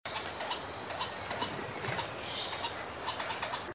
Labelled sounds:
Stripe-cheeked Woodpecker (Piculus callopterus)
- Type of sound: call
- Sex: male
- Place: Altos del Torreón, Altos de Cerro Azul, Panama
- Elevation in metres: 800
- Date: 2013-05-04 17:00
- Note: Male arriving above nest hole and descending, apparently advising the (sitting) female that he had arrived